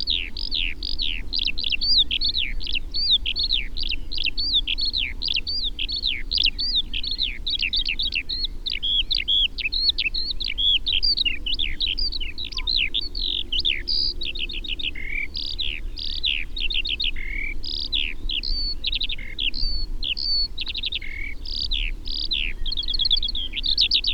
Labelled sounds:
Eurasian Skylark (Alauda arvensis)
- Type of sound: song